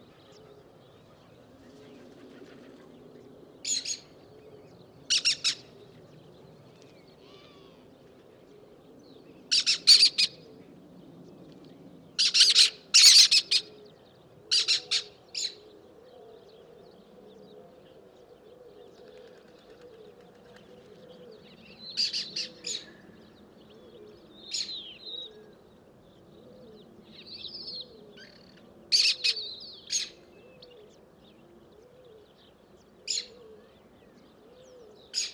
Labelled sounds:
Lesser Kestrel (Falco naumanni)
- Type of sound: call